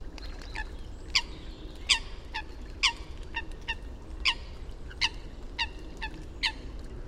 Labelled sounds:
Eurasian Coot (Fulica atra)
- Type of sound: call
- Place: F44 - LA-CHAPELLE-SUR-ERDRE, La Grimaudiere, France
- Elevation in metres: 10
- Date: 2016-01-04 08:30